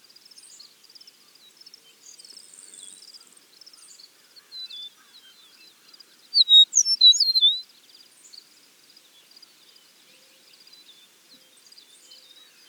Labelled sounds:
Eastern Meadowlark (Sturnella magna)
- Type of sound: song